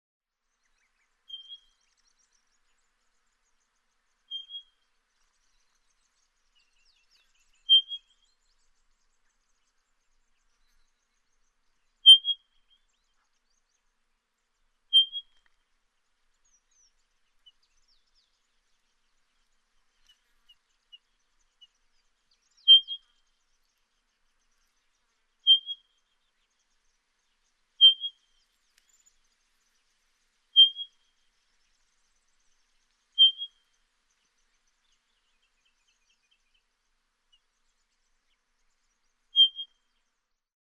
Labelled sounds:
Spotted Pardalote (Pardalotus punctatus)
- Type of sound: song
- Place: Wyperfeld National Park, Victoria, Australia
- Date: 2023-10-17 16:00